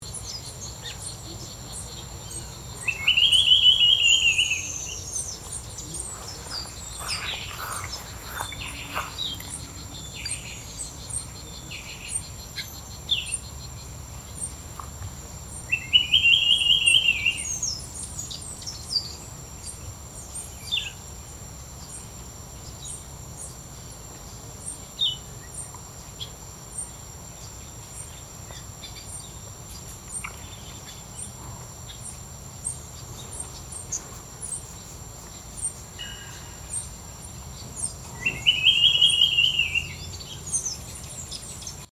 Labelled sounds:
Bright-rumped Attila (Attila spadiceus)
- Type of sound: song
- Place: La Selva Biological Station, Sarapiqui, Heredia Province, Costa Rica
- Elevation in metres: 60
- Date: 2023-10-27 06:00
- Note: About 20m away